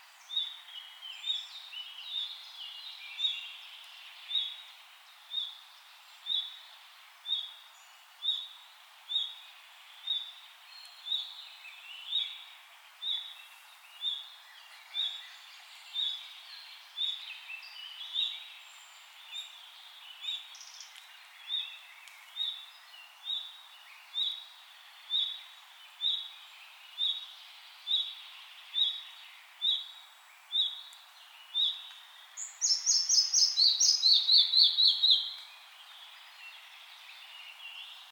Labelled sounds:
Red-breasted Flycatcher (Ficedula parva)